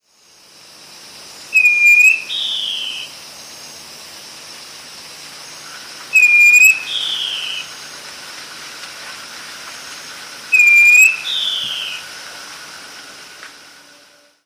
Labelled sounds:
Marbled Wren-Babbler (Turdinus marmoratus)
- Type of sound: song
- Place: Bentong (near Batang Kali), Pahang, Malaysia
- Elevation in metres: 950
- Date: 2019-03-02 16:00